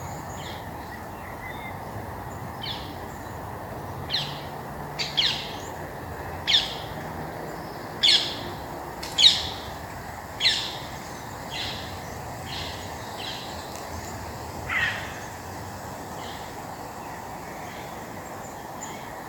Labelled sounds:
Rose-ringed Parakeet (Psittacula krameri)
- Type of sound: call
- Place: Vordenstein (near Schoten), Antwerpen, Vlaams Gewest, Belgium
- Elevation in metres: 10
- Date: 2019-05-12